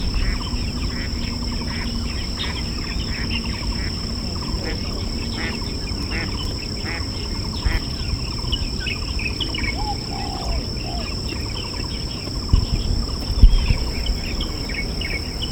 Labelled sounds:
Eastern Spot-billed Duck (Anas zonorhyncha)
- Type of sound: call
- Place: 關渡堤防, Taiwan
- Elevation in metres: 0
- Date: 2023-12-10 07:15